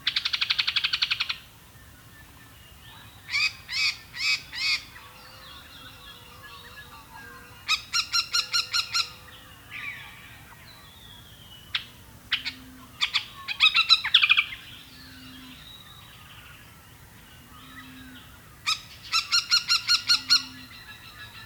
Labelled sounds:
Purple-gaped Honeyeater (Lichenostomus cratitius)